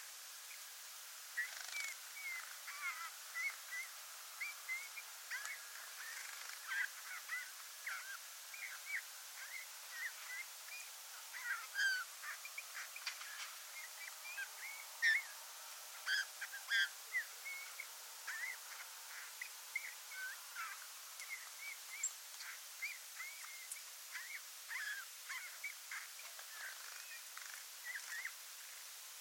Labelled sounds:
Eurasian Bullfinch (Pyrrhula pyrrhula)
- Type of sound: call
- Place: Straumsbukta SNI, Norway
- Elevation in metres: 10
- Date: 2015-02-15 06:30